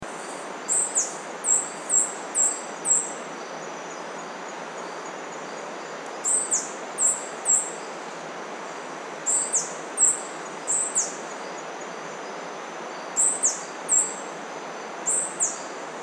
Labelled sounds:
White-chinned Sapphire (Chlorestes cyanus)
- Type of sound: song
- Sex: male
- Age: adult
- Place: Reserva Biológica do Tinguá, Nova Iguaçu, RJ, Brazil
- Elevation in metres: 150
- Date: 2020-10-23 17:00